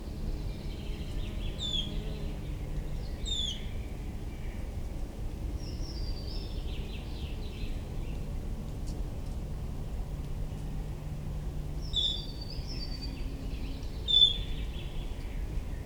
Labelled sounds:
Wood Warbler (Phylloscopus sibilatrix)
- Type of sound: call
- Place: Trögden, Uppsala län, Sweden
- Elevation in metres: 10
- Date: 2021-06-03 06:53